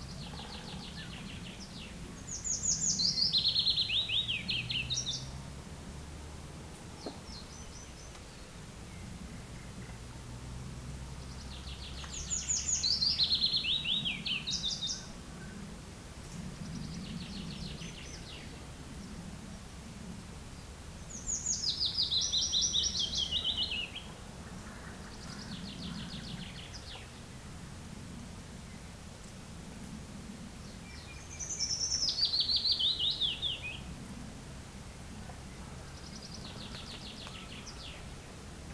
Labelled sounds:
Willow Warbler (Phylloscopus trochilus)
- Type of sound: song